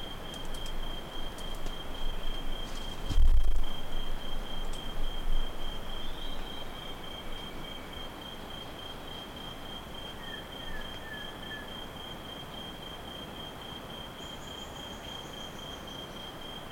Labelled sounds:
Gorgeted Wood Quail (Odontophorus strophium)
- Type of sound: call